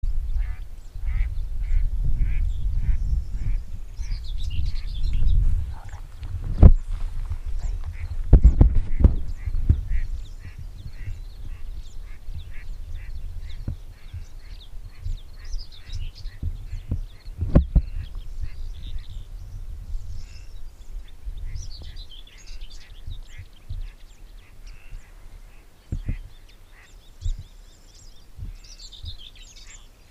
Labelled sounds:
Common Whitethroat (Curruca communis)
- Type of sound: song
- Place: complejo endorréico de las cabezas de san juan, sevilla, andalucía, Spain
- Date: 2014-04-12